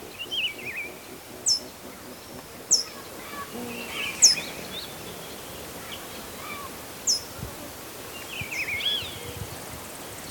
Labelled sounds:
Blue-tufted Starthroat (Heliomaster furcifer)
- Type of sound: call
- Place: Filadelfia, Boquerón, Paraguay
- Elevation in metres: 150
- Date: 2014-09-20 07:30
- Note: interaction between two males